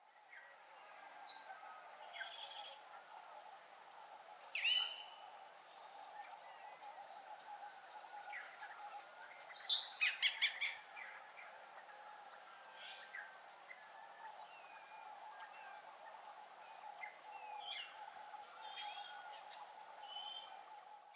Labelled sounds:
Senegal Parrot (Poicephalus senegalus)
- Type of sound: call
- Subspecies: senegalus
- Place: Nema Ba, Fatick, Senegal
- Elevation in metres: 10
- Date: 2019-12-26 07:30